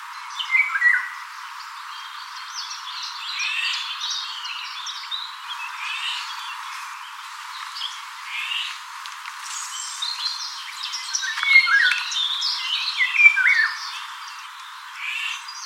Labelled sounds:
Eurasian Golden Oriole (Oriolus oriolus)
- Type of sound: call, song
- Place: Culemborg, Culemborg, Gelderland, Netherlands
- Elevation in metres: 20
- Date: 2020-06-03 10:02